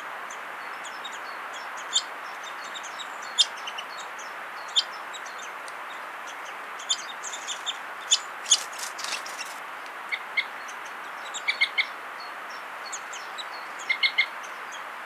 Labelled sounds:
Red Crossbill (Loxia curvirostra)
- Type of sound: flight call